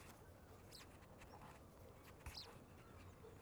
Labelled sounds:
Richard's Pipit (Anthus richardi)
- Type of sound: flight call
- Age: adult
- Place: Alún, Bañugues (Gozón, Asturies), Spain
- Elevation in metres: 20
- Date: 2022-01-05 08:35
- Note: Dos ejemplares, invernantes en la zona. Hábitat: pradería de siega, con arbustos y bosque de ribera